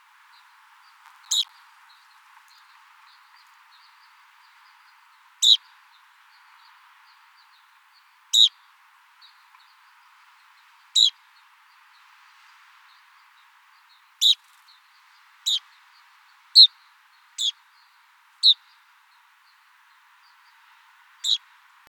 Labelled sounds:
Canyon Wren (Catherpes mexicanus)
- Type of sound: call